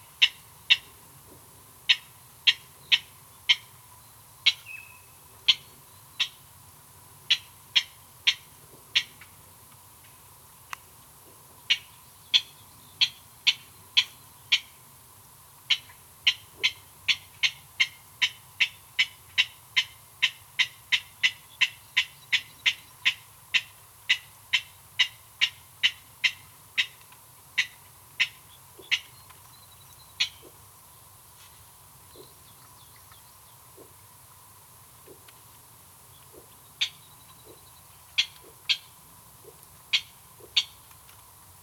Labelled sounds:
Ridgway's Rail (Rallus obsoletus)
- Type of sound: song